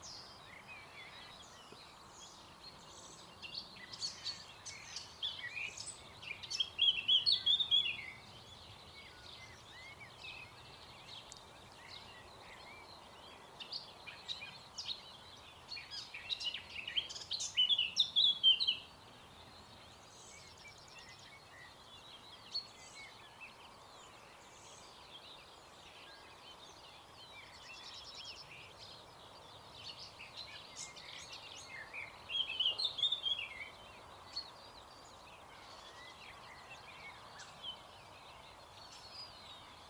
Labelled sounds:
Eurasian Blackcap (Sylvia atricapilla)
- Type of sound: song